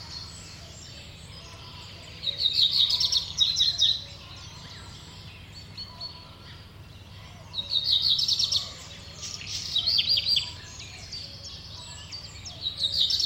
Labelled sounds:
Common Redstart (Phoenicurus phoenicurus)
- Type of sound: song